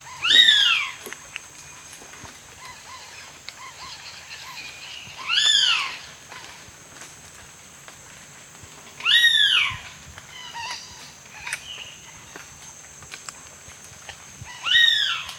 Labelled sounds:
Banded Broadbill (Eurylaimus javanicus)
- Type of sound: call
- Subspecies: brookei
- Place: Menanggol tributary, Lower Kinabatangan River, Sabah, Borneo, Malaysia
- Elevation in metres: 0
- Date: 2009-07-16 07:19